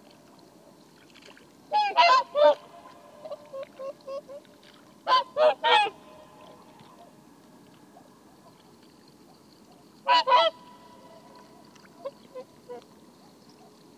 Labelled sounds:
Whooper Swan (Cygnus cygnus)
- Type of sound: alarm call